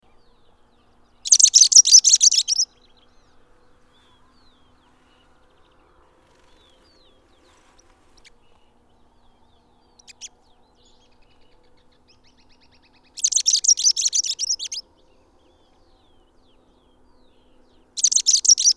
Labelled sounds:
Black-throated Flowerpiercer (Diglossa brunneiventris)
- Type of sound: song
- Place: Nazca-Cuzco Highway, 16km west of Lucanas, Ayacucho, Peru
- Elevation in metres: 3670
- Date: 2011-03-30 07:30
- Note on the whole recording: in response to playback, from one of a pair (presumably the male)